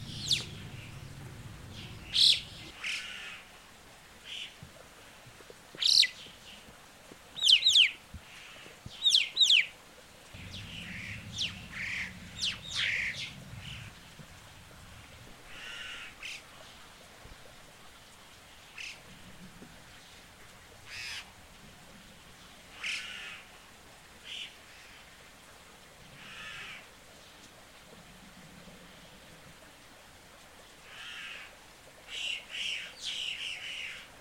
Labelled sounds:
Alpine Chough (Pyrrhocorax graculus)
- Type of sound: begging call, call, flight call
- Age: nestling
- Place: Arrondissement d'Oloron-Sainte-Marie (near Laruns), Pyrénées-Atlantiques, Nouvelle-Aquitaine, France
- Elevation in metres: 1900
- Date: 2021-07-11 06:30
- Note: In front of a chasm used for the reproduction of the species located in supra-forest lawns